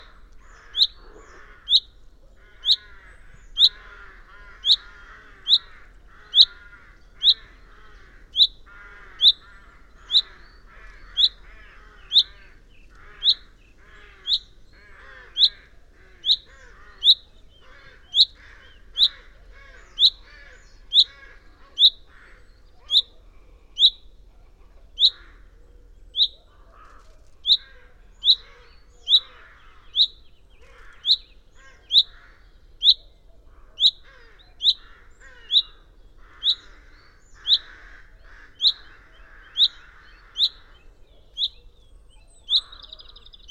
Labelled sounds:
Common Chaffinch (Fringilla coelebs)
- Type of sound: song
- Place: Ireland (near Buttevant), Cork, County Cork, Ireland
- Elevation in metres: 90
- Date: 2021-04-05 9:00